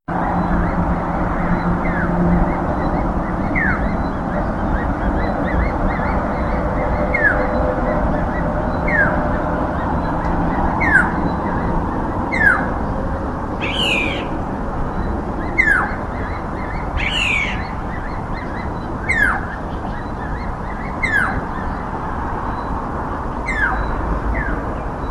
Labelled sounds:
Crowned Eagle (Stephanoaetus coronatus)
- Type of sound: call
- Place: South Ridge, Berea, Durban Metro, KwaZulu-Natal, South Africa
- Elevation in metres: 140
- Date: 2016-07-28 12:00
- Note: I was recording the Crowned Eagle calling high up during a display flight. The Oriole flew in and added his bit to the foreground!